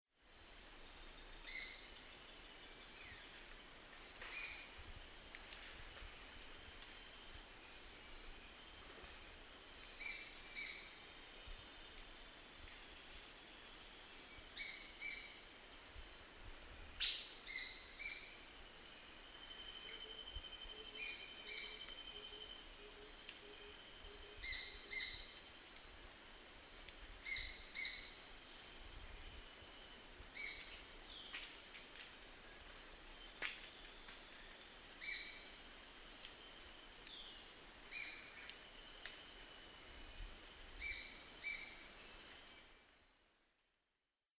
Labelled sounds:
Black-billed Treehunter (Thripadectes melanorhynchus)
- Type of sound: call
- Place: Wildsumaco, 5km NW Guagua Sumaco, Napo, Ecuador
- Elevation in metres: 1400
- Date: 2011-06-11 17:28
- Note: Recorded in old secondary-growth forest before dusk